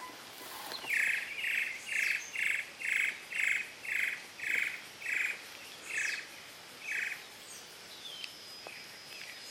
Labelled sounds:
Great Antshrike (Taraba major)
- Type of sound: call
- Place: Caturaí-Goiás Rio dos peixes, Brazil
- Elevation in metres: 700
- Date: 2023-05-07 9:54